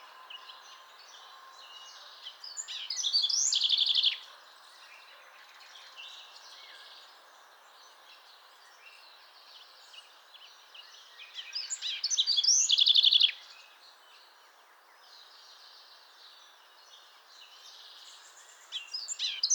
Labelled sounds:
House Wren (Troglodytes aedon)
- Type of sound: song
- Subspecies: brunneicollis
- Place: Lomas de Bezares Miguel Hidalgo Mexico city, Mexico
- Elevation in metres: 2500
- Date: 2023-06-11 06:39